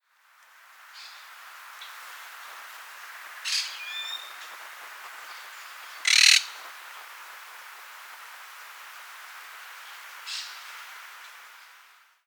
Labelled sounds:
Monk Parakeet (Myiopsitta monachus)
- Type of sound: call, song
- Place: Parque San Borja, Santiago, Región Metropolitana, Chile
- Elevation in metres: 600
- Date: 2020-04-27 07:00
- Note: F1 Shotgun capture